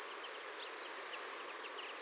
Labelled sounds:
Western Yellow Wagtail (Motacilla flava)
- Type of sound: flight call
- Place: National Nature Reserve of the Somme (near Saint-Quentin-en-Tourmont), Somme, Hauts-de-France, France
- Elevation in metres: 10
- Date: 2022-10-22 09:00